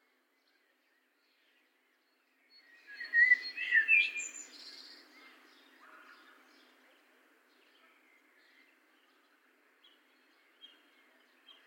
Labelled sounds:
Common Blackbird (Turdus merula)